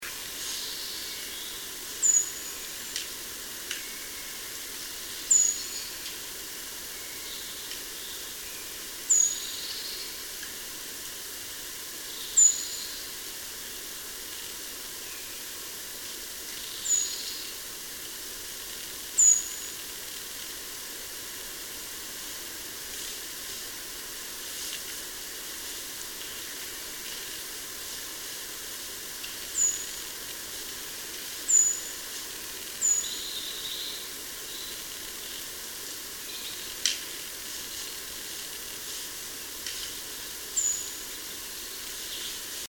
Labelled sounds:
Hazel Grouse (Tetrastes bonasia)
- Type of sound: alarm call
- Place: Ärtknubben, Sweden
- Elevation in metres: 360
- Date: 2022-02-05 11:00